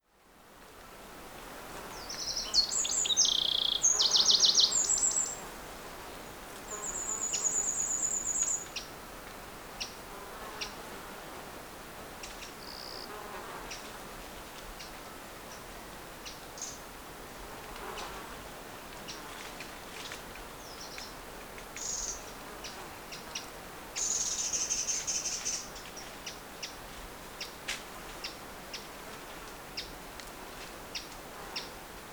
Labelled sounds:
Eurasian Wren (Troglodytes troglodytes)
- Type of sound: call, song
- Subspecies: kabylorum
- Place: Ain Draham, Jendouba, Tunisia
- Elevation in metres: 650
- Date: 2015-05-13 18:30